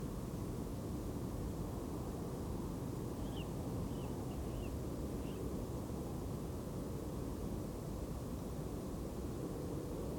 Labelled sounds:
Water Rail (Rallus aquaticus)
- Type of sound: nocturnal flight call
- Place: Chesterton, Cambridge, United Kingdom
- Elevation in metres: 10
- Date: 2020-04-12 00:31
- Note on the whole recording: Calls a 0:03, 0:34 and 0:55